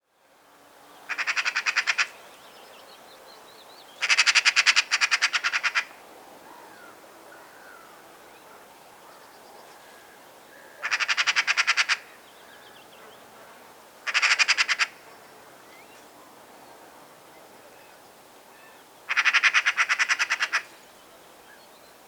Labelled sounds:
Eurasian Magpie (Pica pica)
- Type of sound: song
- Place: Säräisniemi, Vaala, Kainuu, Finland
- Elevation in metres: 130
- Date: 2022-05-24 06:35